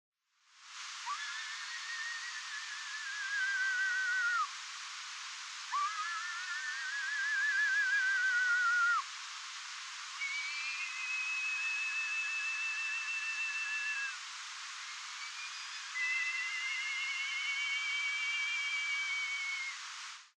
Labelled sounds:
European Honey Buzzard (Pernis apivorus)
- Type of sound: call
- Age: nestling
- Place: Gmina Leoncin (near Stare Polesie), nowodworski, mazowieckie, Poland
- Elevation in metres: 70
- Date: 2015-07-15 12:00